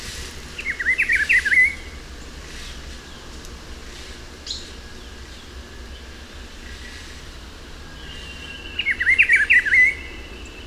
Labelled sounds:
Rufous-browed Peppershrike (Cyclarhis gujanensis)
- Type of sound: song
- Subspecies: yucatanensis
- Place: Bahia Principe Tulum, Quintana Roo, Mexico
- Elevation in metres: 10
- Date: 2019-05-02 12:30